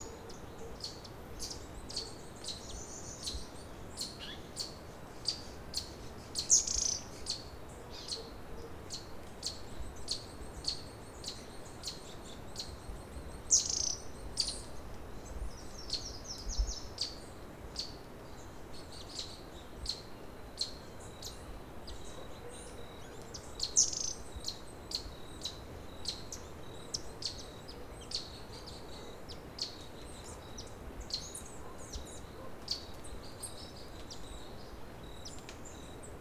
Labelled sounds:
Streaked Tuftedcheek (Pseudocolaptes boissonneautii)
- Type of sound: call
- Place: Ibagué, Tolima, Colombia
- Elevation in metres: 2500
- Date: 2023-03-17 10:00